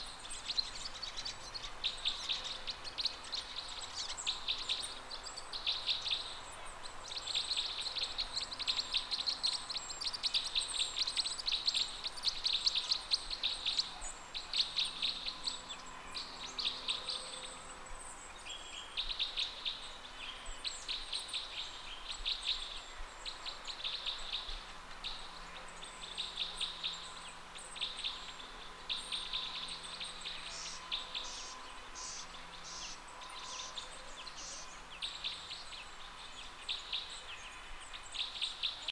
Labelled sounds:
Red Crossbill (Loxia curvirostra)